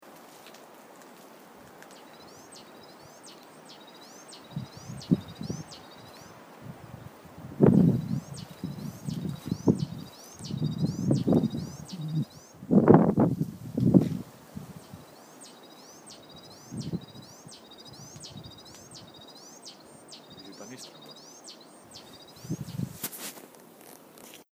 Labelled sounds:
Great Tit (Parus major)
- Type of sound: song
- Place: Falsterbo, LKV skogen (LKV old military forest area) towards Ängsnäset, Sweden
- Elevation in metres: 0
- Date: 2013-03-22 12:30